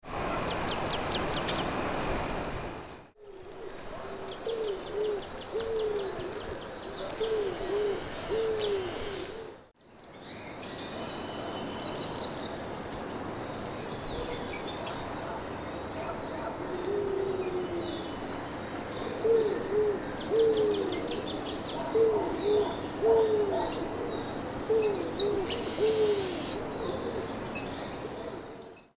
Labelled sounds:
Barbados Bullfinch (Loxigilla barbadensis)
- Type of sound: song
- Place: Barbados
- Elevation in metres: 35
- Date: 2010-10-04